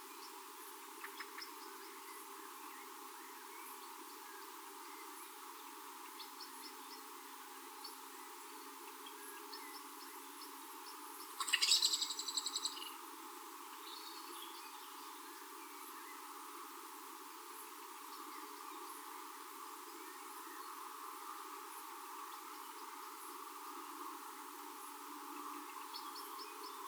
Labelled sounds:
Common Blackbird (Turdus merula)